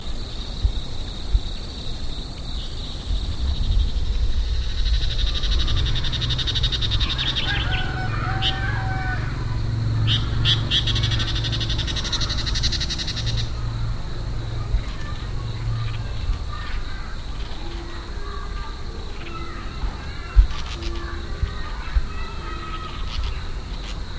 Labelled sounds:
Tiger Shrike (Lanius tigrinus)
- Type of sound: alarm call
- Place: Hunan province, Yunxi, China
- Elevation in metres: 50
- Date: 2010-06-10